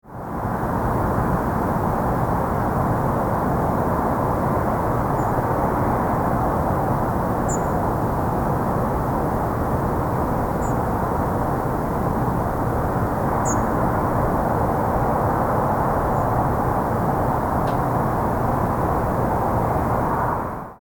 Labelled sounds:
European Robin (Erithacus rubecula)
- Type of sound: flight call, nocturnal flight call
- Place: Helsinki, Helsinki, Uusimaa, Finland
- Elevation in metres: 40
- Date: 2019-09-25 22:34